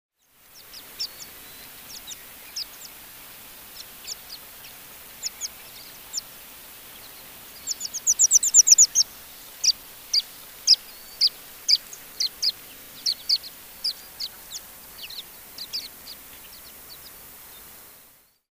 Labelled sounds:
Buff-bellied Pipit (Anthus rubescens)
- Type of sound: flight call
- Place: River Lakes Conservation Area near Viera, Brevard Co, Florida, United States
- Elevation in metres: 0
- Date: 2018-11-29 09:15